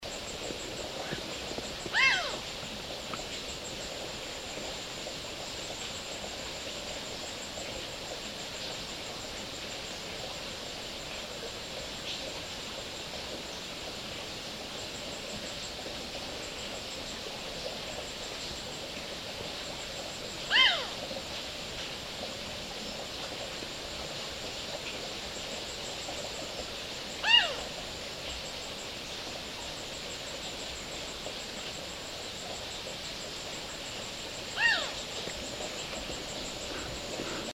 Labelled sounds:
Guianan Cock-of-the-rock (Rupicola rupicola)
- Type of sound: call
- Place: Ciudad Pérdida/ Puerto Santander, Amazonas, Colombia
- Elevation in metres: 320
- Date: 2022-02-18 07:30